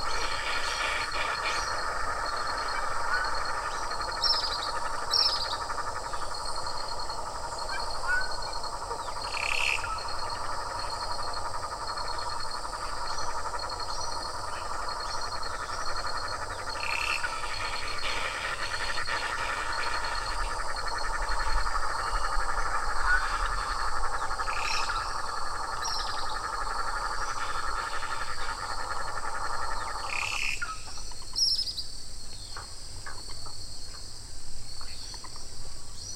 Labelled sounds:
Greater Ani (Crotophaga major)
- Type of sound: call